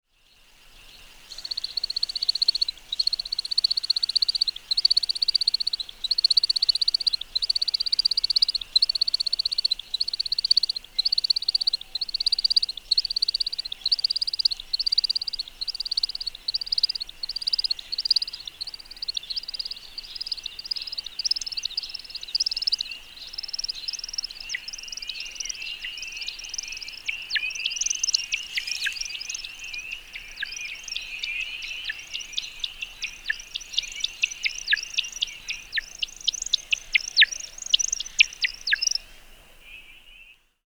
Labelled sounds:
American Woodcock (Scolopax minor)
- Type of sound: flight display
- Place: Durfee Hill Road, Danby, Tompkins Co., New York, United States
- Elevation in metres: 440
- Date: 2017-04-05 20:05
- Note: wing noise and chip calls during a flight display from a bird over a large field adjacent to patches of woodland